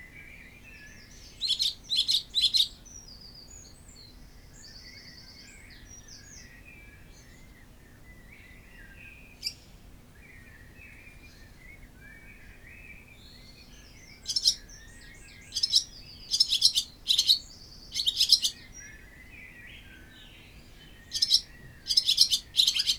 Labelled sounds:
Barn Swallow (Hirundo rustica)
- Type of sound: song